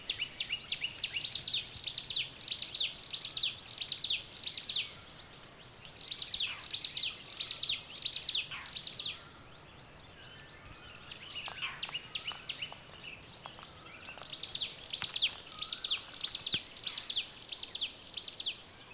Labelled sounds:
Brown Prinia (Prinia polychroa)
- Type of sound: song
- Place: Sabsadao Station, Thablan National Park, Thailand
- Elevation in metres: 280
- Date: 2014-03-11 07:30